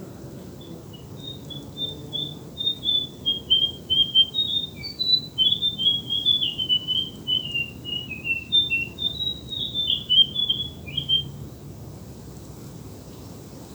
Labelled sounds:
Mangrove Gerygone (Gerygone levigaster)
- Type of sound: song
- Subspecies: levigaster
- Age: adult
- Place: Coconut Grove, City of Darwin, Northern Territory, Australia
- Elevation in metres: 10
- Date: 2023-09-02 14:17
- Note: calls from bird in mangroves on seaward margin adjacent to mudflat at low tide